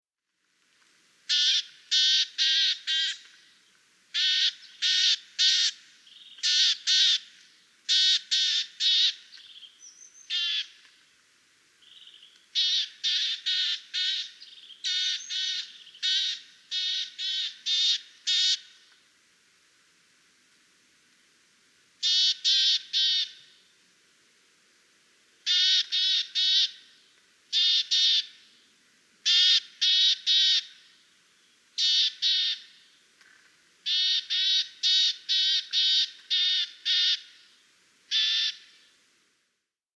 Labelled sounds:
Willow Tit (Poecile montanus)